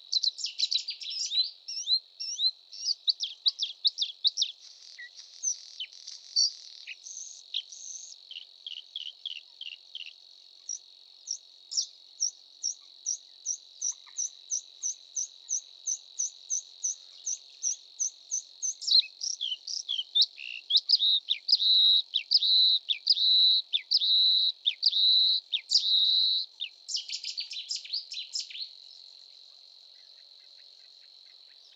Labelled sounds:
Bluethroat (Luscinia svecica)
- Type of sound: song